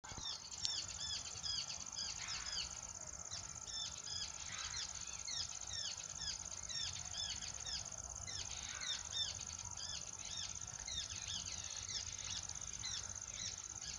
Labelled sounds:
Jungle Babbler (Argya striata)
- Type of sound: call
- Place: Sahibzada Ajit Singh Nagar, Sahibzada Ajit Singh Nagar, Punjab, India
- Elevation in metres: 300
- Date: 2015-10-31 15:30